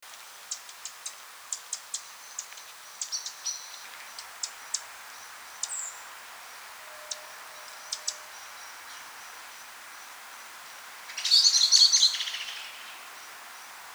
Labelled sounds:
Eurasian Wren (Troglodytes troglodytes)
- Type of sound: call
- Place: Szczecin, Western Pomerania, Poland
- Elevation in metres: 60
- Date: 2018-11-24 15:00